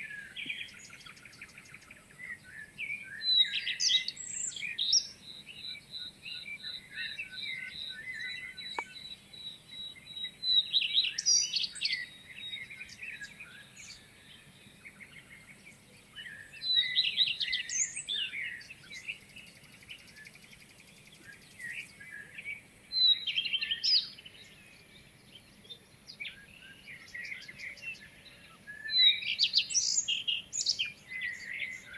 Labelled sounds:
Common Redstart (Phoenicurus phoenicurus)
- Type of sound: song